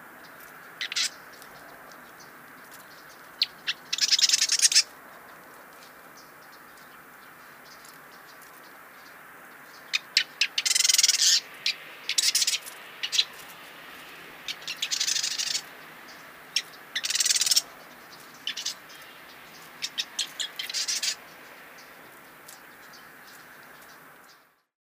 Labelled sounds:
Marsh Wren (Cistothorus palustris)
- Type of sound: song